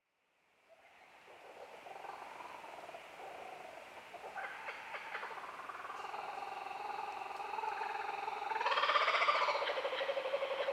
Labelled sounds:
Laughing Kookaburra (Dacelo novaeguineae)
- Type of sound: song
- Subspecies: novaeguineae
- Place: Kings Plains National Park, New South Wales, Australia
- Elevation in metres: 900
- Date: 2013-08-15 07:00